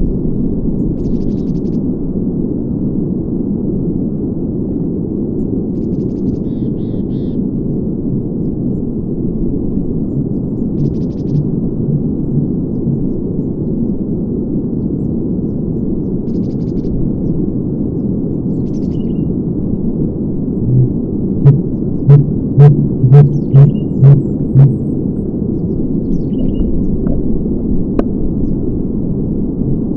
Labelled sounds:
Sooty Grouse (Dendragapus fuliginosus)
- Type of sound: song